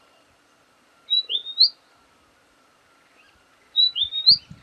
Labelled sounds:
Grey-headed Canary-flycatcher (Culicicapa ceylonensis)
- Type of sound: song
- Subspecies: calochrysea
- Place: Thanoga, Sirmaur, Himachal Pradesh, India
- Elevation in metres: 1800
- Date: 2022-04-03 07:00